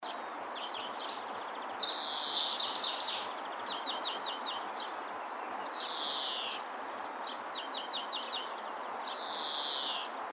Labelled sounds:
Cetti's Warbler (Cettia cetti)
- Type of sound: call, song
- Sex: male
- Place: paseo de san juan de aznalfarache, sevilla, andalucía, Spain
- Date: 2015-04-11
- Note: Song and finally calls, the calls not are much audible. Near a river with vegetation of orange trees, poplars, tamarix and reeds. Canto y luego una sllamadas, estas últimas poco audibles. Un paseo a la orilla del río con vegetación de chopos, naranjos, tarajes y carrizos